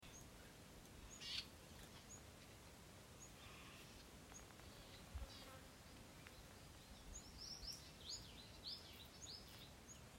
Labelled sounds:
Bar-breasted Honeyeater (Ramsayornis fasciatus)
- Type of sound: call, song
- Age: adult
- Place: Hann Crossing Camping area, Rinyirru (Lakefield) National Park (near Lakefield), Cook Shire, Queensland, Australia
- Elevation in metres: 10
- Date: 2022-09-28 15:00
- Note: One bird calling and then a brief song from another bird in trees along the river near the creek crossing